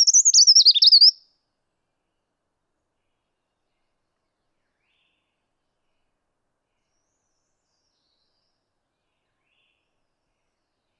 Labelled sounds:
Scaly-breasted Cupwing (Pnoepyga albiventer)
- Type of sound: song